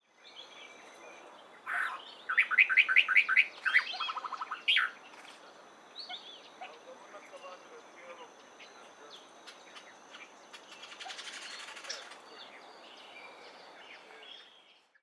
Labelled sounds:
Lesser Swamp Warbler (Acrocephalus gracilirostris)
- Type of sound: song
- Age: adult
- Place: Nyarutarama Lake, Kigali City, Rwanda
- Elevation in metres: 1400
- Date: 2023-07-23 07:00